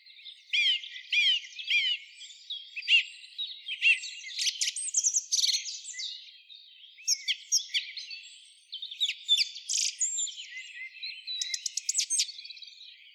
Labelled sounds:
Song Thrush (Turdus philomelos)
- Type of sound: song